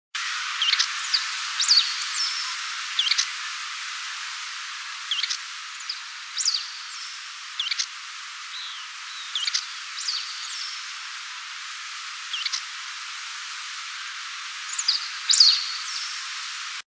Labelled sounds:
Grey-backed Tachuri (Polystictus superciliaris)
- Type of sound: song
- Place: Parque Nacional da Serra do Cipó, Minas Gerais State, Brazil
- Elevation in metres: 500
- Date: 1999-10-22 00:00